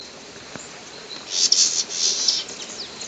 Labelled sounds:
House Wren (Troglodytes aedon)
- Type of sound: alarm call
- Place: Santa María, Boyacá, Colombia
- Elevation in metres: 900
- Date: 2016-05-16 08:00